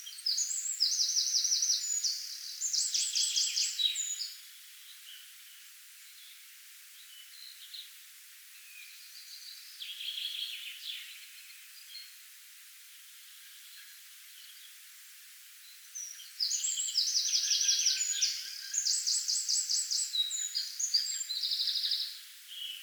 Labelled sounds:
Eurasian Wren (Troglodytes troglodytes)
- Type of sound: song